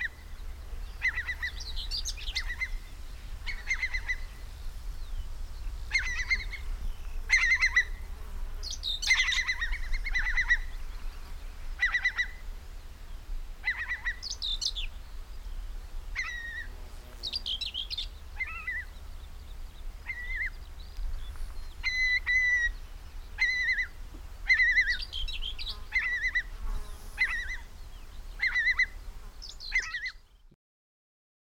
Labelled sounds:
Eurasian Curlew (Numenius arquata)
- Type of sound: alarm call